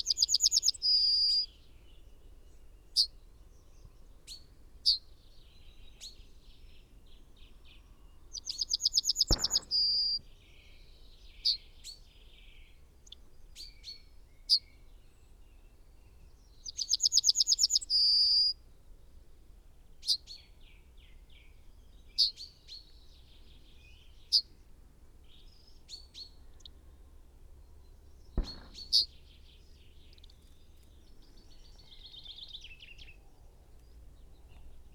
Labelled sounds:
Yellowhammer (Emberiza citrinella)